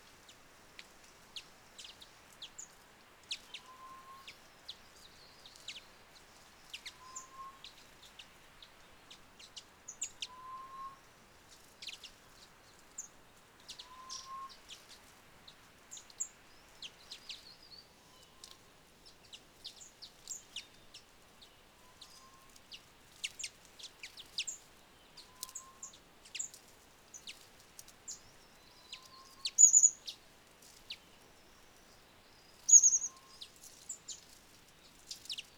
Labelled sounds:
White-throated Bushtit (Aegithalos niveogularis)
- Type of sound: call